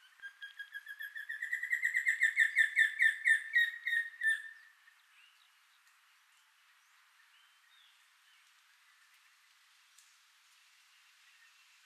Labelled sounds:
Buff-throated Woodcreeper (Xiphorhynchus guttatus)